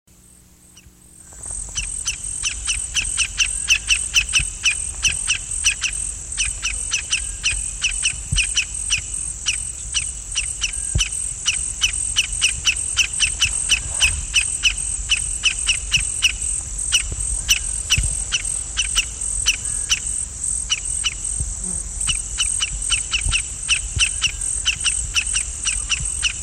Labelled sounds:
Campo Flicker (Colaptes campestris)
- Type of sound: song
- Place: Hyacinth Cliffs, Piaui, Brazil
- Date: 2001-06-19 16:33